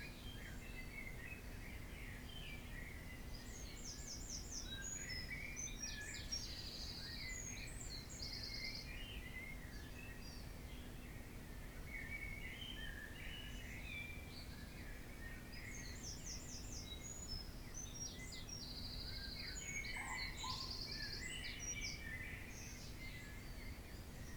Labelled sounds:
Barn Swallow (Hirundo rustica)
- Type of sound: song